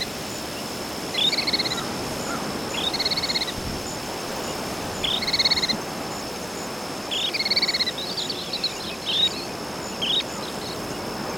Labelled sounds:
Least Sandpiper (Calidris minutilla)
- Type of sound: call